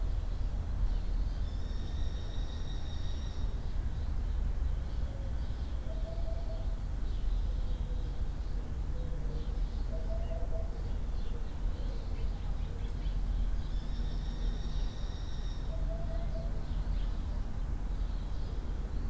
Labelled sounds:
Common Kestrel (Falco tinnunculus)
- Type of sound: call
- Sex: male
- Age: adult
- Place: Almansil (near Faro), Loulé, Faro District, Portugal
- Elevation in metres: 0
- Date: 2023-03-21 06:58